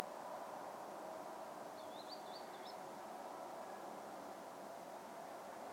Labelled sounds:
Green Sandpiper (Tringa ochropus)
- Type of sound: nocturnal flight call
- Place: Résidence Bichat (near Châlons-en-Champagne), Marne, Grand Est, France
- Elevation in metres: 90
- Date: 2023-03-29 03:00